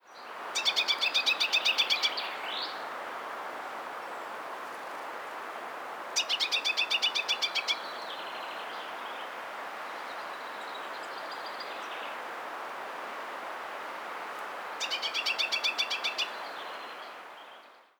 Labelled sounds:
Common Chaffinch (Fringilla coelebs)
- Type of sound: call
- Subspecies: maderensis
- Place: Madeira, Madeira, Portugal
- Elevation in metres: 1400
- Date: 2016-05-02 08:35